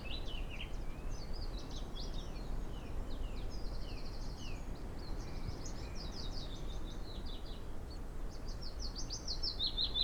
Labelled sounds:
Willow Warbler (Phylloscopus trochilus)
- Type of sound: song